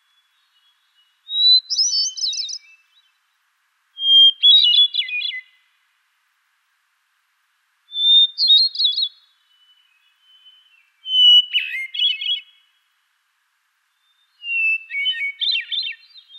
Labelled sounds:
Hermit Thrush (Catharus guttatus)